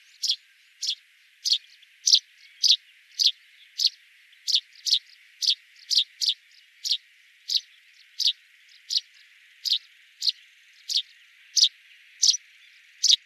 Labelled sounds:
Plain-backed Sparrow (Passer flaveolus)
- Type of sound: call
- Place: Tambon Bang Kaeo, Amphoe Ban Laem, Chang Wat Phetchaburi, Thailand
- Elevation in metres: 0
- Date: 2015-02-26 15:30